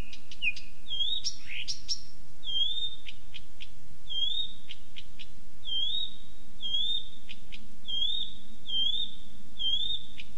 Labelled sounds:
Blyth's Reed Warbler (Acrocephalus dumetorum)
- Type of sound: song